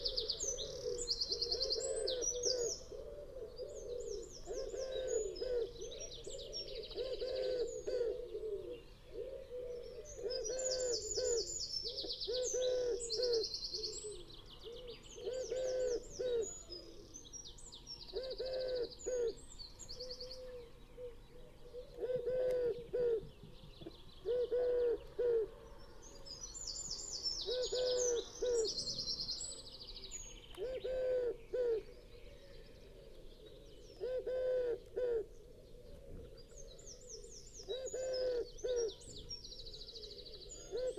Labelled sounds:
Eurasian Collared Dove (Streptopelia decaocto)
- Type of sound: song
- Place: Ryedale District (near Helperthorpe), North Yorkshire, England, United Kingdom
- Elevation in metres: 80
- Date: 2015-05-07 05:43
- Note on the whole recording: Collared dove song? ... not filtered ... parabolic ... bird on nest